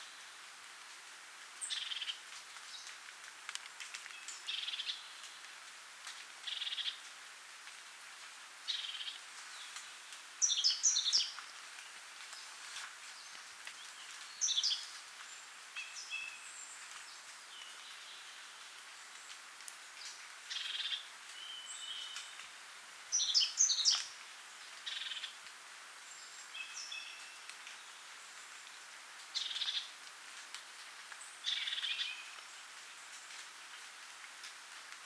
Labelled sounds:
African Blue Tit (Cyanistes teneriffae)
- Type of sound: song